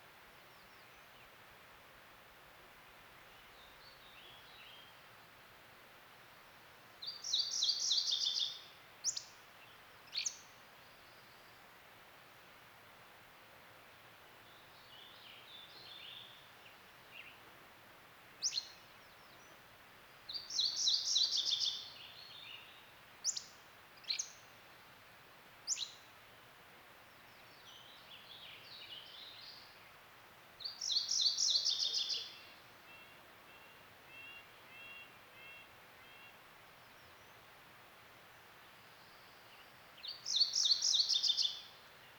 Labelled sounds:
MacGillivray's Warbler (Geothlypis tolmiei)
- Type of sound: song